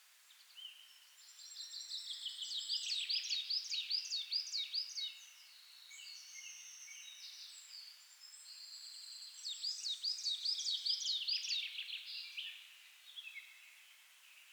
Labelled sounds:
Coal Tit (Periparus ater)
- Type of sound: song
- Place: Stolowe Mts. NP, kłodzki, Województwo dolnośląskie, Poland
- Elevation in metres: 700
- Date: 2020-04-30 06:00